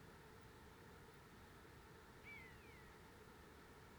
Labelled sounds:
Common Buzzard (Buteo buteo)
- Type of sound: call, flight call
- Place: Gmina Rydzyna (near Dąbcze), leszczyński, wielkopolskie, Poland
- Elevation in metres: 90
- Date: 2018-08-18 05:20